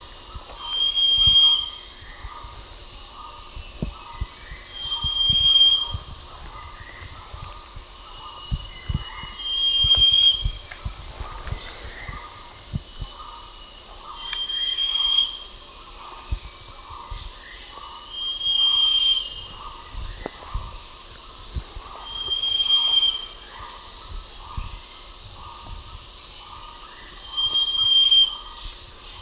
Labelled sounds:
Green Cochoa (Cochoa viridis)
- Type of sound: song
- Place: KM 34.5 Trail, Doi Inthanon National Park, Thailand
- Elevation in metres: 1600
- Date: 2018-03-15 08:00
- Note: Singing from the canopy